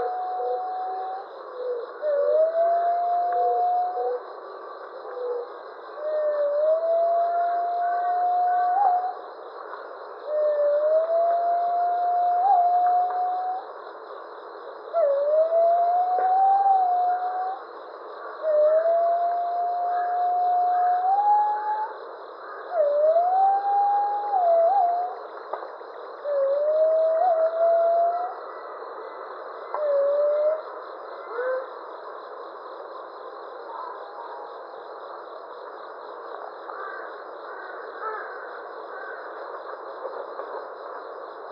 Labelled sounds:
Taiwan Green Pigeon (Treron formosae)
- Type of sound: song